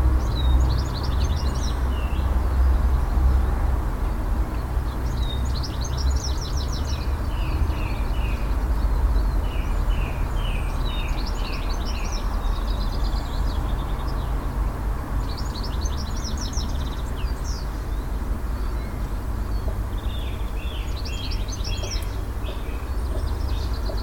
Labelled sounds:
European Goldfinch (Carduelis carduelis)
- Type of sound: song